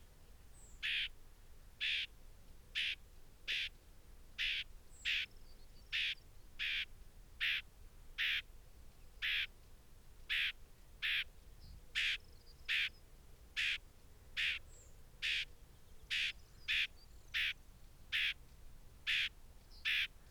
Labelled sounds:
Common Whitethroat (Curruca communis)
- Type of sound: call